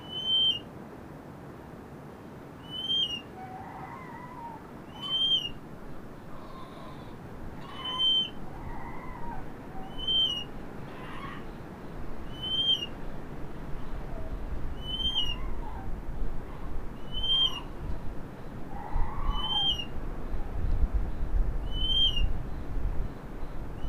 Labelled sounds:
Black-bellied Storm Petrel (Fregetta tropica)
- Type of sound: song